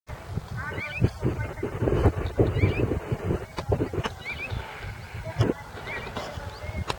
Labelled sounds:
Rufous-tailed Lark (Ammomanes phoenicura)
- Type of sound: call
- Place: Pandharpur, Solapur, Maharashtra, India
- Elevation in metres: 460
- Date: 2013-01-11 01:00